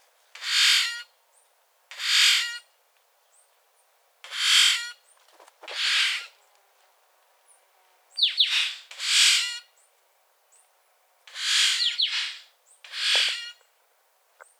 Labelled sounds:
White-collared Jay (Cyanolyca viridicyanus)
- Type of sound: call
- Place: Cresta San Lorenzo, Amazonas, Peru
- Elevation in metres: 3100
- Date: 2023-11-10 10:30
- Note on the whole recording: same inds. as XC841339